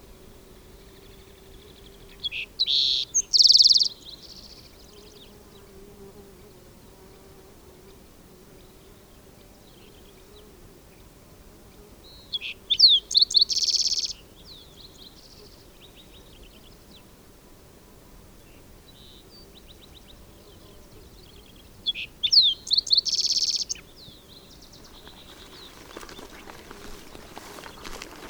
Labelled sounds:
Green-tailed Towhee (Pipilo chlorurus)
- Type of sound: song